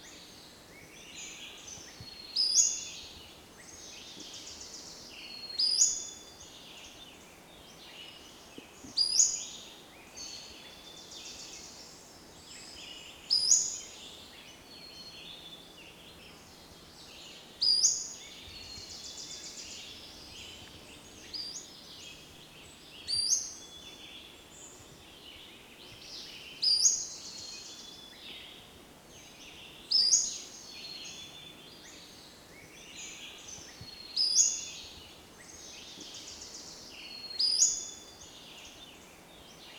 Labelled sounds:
Pacific-slope Flycatcher (Empidonax difficilis)
- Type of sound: song